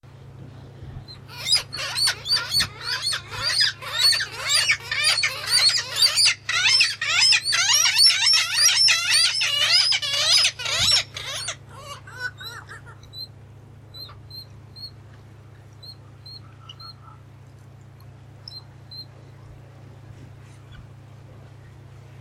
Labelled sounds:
Red-legged Kittiwake (Rissa brevirostris)
- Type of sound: call
- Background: Least Auklet (very faint at the beginning), Arctic Fox (once during the 2nd half)
- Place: St. Paul Island, Alaska, United States
- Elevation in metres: 3
- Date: 2013-06-27 19:43
- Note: 2 birds perched, interacting with a 3rd individual coming in to land next to them. All adults, all also photographed. This audio is extracted from the beginning of a 4-and-a-half minute video, taken on a DSLR, with no external microphone